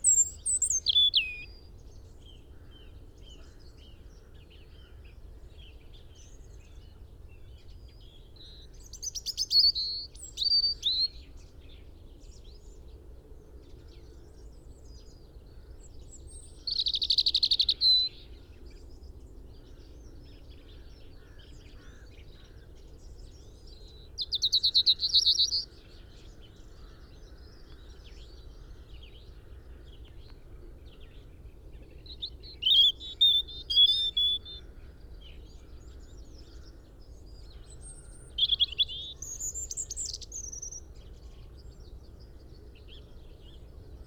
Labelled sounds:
European Robin (Erithacus rubecula)
- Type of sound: song